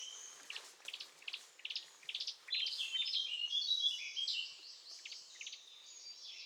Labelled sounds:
Marsh Warbler (Acrocephalus palustris)
- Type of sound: song, staccato
- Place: Les Bréviaires, Yvelines, Île-de-France, France
- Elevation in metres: 170
- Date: 2020-05-24 06:00